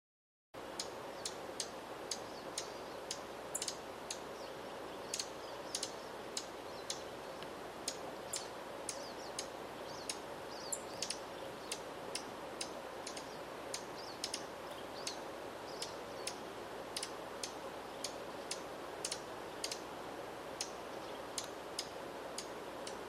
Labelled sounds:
Dark-eyed Junco (Junco hyemalis)
- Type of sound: alarm call
- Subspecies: mearnsi
- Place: Powell, Montana, United States
- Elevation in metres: 1400
- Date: 2013-07-21 13:29
- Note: Unmodified recording, agitated posture, perhaps near nest. Audio is extracted from available video. Background is water running in a river